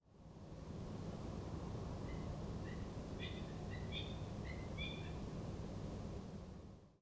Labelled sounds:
Black-winged Stilt (Himantopus himantopus)
- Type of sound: flight call, nocturnal flight call
- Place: Feuguerolles-Bully (Feuguerolles bourg), Calvados, Normandie, France
- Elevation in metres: 60
- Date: 2023-06-16 03:54